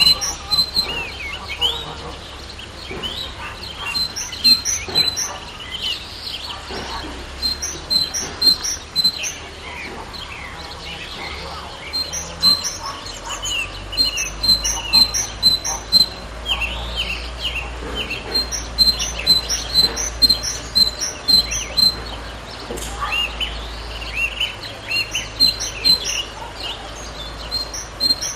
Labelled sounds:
Song Thrush (Turdus philomelos)
- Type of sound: song